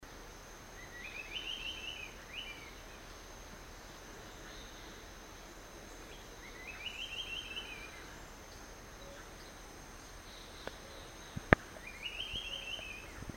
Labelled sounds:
Bright-rumped Attila (Attila spadiceus)
- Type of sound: call
- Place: Río Santiago Nature Resort, Masica, Atlántida, Honduras
- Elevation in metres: 160
- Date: 2015-10-21 10:30